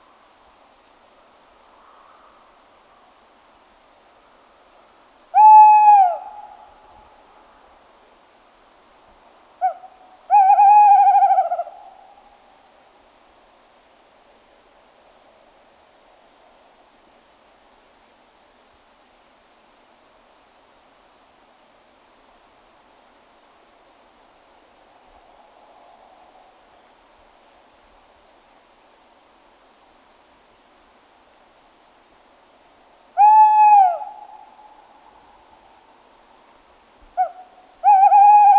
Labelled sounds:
Tawny Owl (Strix aluco)
- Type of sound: song